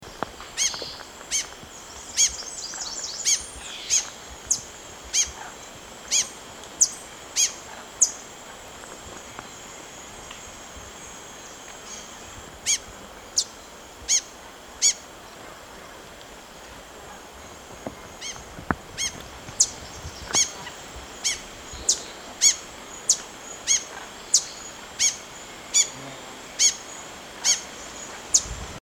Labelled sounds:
Rufous-headed Tanager (Hemithraupis ruficapilla)
- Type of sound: call
- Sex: male
- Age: adult
- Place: Fazenda Cupido e Refúgio, Linhares, Linhares, Espírito Santo, Brazil
- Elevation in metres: 20
- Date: 2020-11-29 07:00